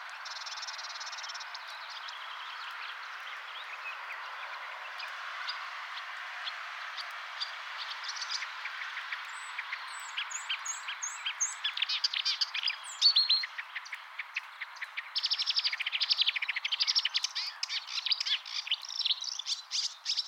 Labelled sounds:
Marsh Warbler (Acrocephalus palustris)
- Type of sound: song